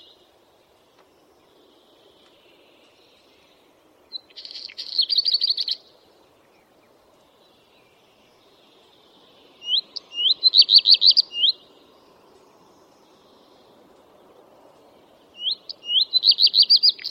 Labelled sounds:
Common Redstart (Phoenicurus phoenicurus)
- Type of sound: Song